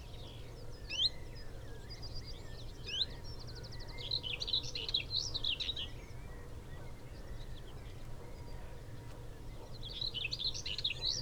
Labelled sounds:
Common Chiffchaff (Phylloscopus collybita)
- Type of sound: call